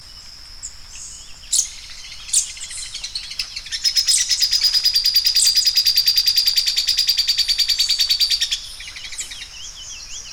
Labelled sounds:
Buff-fronted Foliage-gleaner (Dendroma rufa)